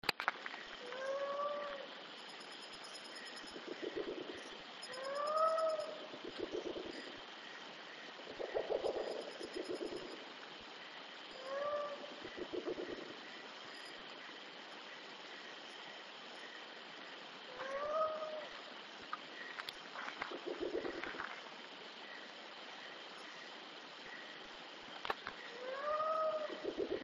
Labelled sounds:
Tawny-browed Owl (Pulsatrix koeniswaldiana)
- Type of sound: call, song
- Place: Águia-Branca-ES, Brazil
- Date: 2008-09-27 18:30